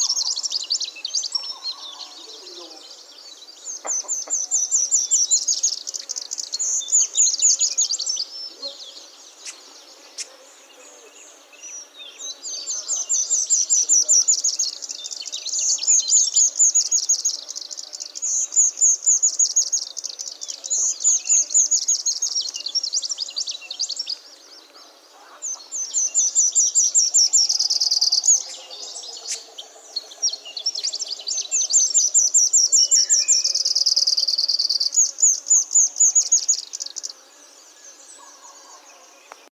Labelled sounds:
Stripe-throated Jery (Neomixis striatigula)
- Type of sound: song